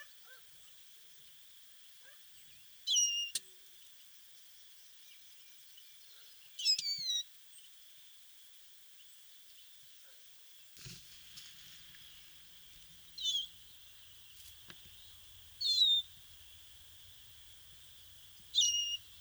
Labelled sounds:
Lesser Goldfinch (Spinus psaltria)
- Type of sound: call